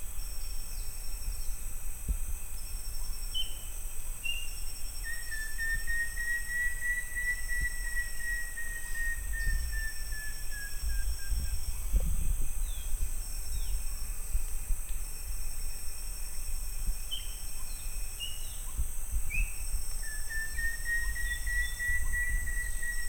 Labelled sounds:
Chocolate-backed Kingfisher (Halcyon badia)
- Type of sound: call